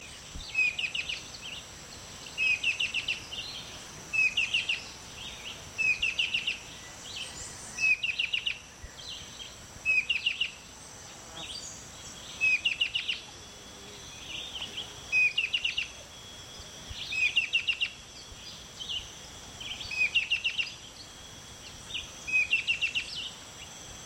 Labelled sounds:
Imeri Warbling Antbird (Hypocnemis flavescens)
- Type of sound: call
- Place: San Carlos del Rio Negro, Amazonas, Venezuela
- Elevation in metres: 119
- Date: 1985-04-07